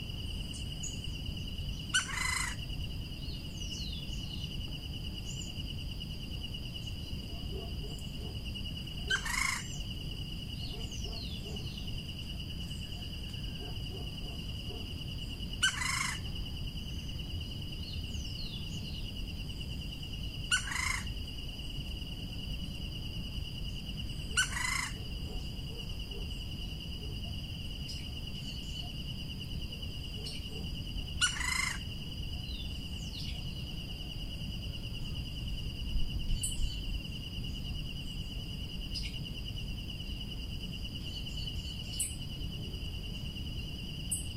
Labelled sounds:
Lineated Woodpecker (Dryocopus lineatus)
- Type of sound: call